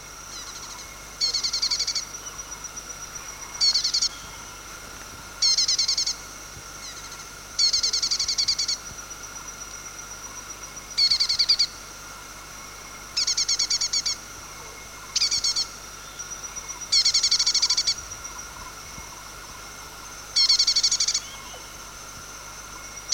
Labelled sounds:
Dark-necked Tailorbird (Orthotomus atrogularis)
- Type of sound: call
- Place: The Gap (near Fraser's Hill), Selangor, Malaysia
- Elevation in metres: 850
- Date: 1988-04-03 18:00
- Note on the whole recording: Two in low ferns at edges of forest along the road at dusk